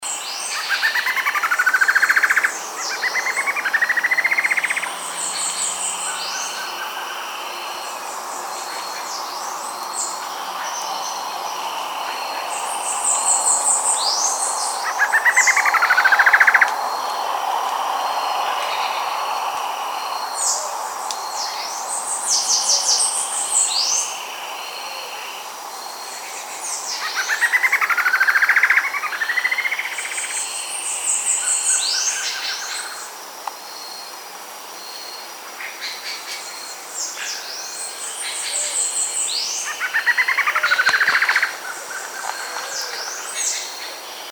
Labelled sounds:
Pectoral Antwren (Herpsilochmus pectoralis)
- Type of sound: song
- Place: 20km northeast of Esplanada, BA, Brazil
- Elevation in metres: 150
- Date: 2007-09-16 06:02
- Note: Song from a pair